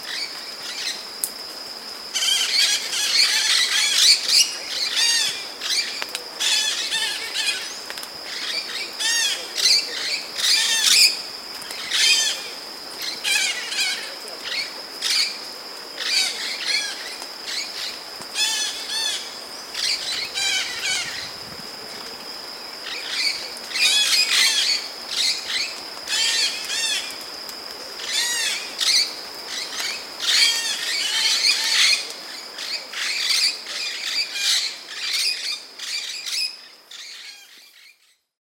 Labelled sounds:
Red-billed Parrot (Pionus sordidus)